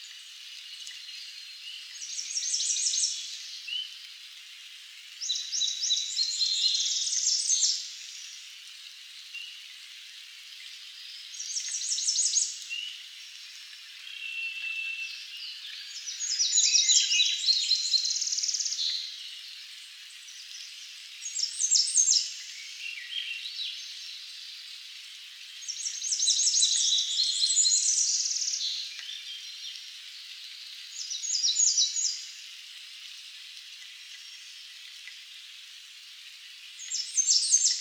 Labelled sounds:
American Redstart (Setophaga ruticilla)
- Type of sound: song